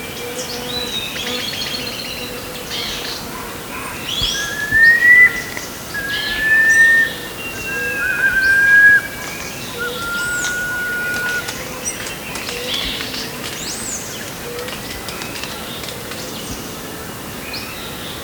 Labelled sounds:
Eastern Striolated Puffbird (Nystalus striolatus)
- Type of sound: call
- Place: Fazenda São José access road, MT, Brazil
- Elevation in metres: 260
- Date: 2022-07-21 06:56